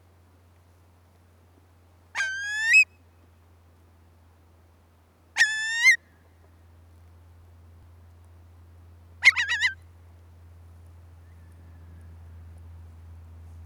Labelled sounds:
Eurasian Curlew (Numenius arquata)